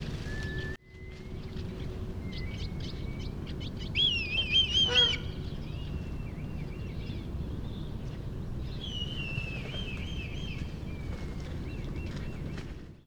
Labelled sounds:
Red Kite (Milvus milvus)
- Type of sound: call, flight call
- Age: adult
- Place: La Moraña (near Tornadizos de Arévalo), Ávila, Castilla y León, Spain
- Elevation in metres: 850
- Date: 2022-12-06 13:30
- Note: Group of birds flying over a little carrion. Some were perched on pine trees and others on the ground eating